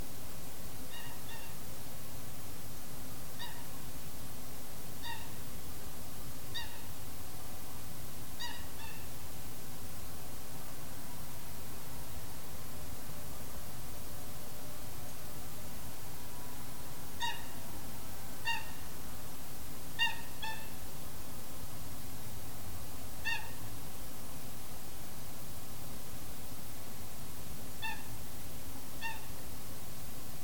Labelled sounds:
Eurasian Coot (Fulica atra)
- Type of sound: flight call
- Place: Amersfoort, Graaf Janlaan, Utrecht, Netherlands
- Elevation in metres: 10
- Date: 2019-03-15 01:30